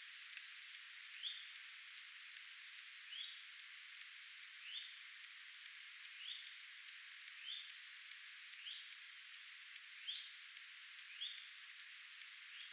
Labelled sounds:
Common Chiffchaff (Phylloscopus collybita)
- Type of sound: call